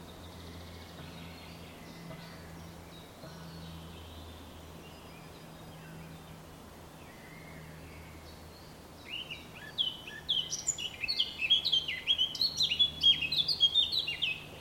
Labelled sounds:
Eurasian Blackcap (Sylvia atricapilla)